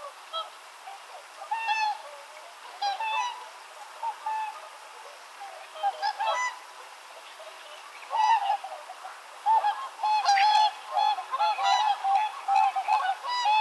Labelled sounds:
Whooper Swan (Cygnus cygnus)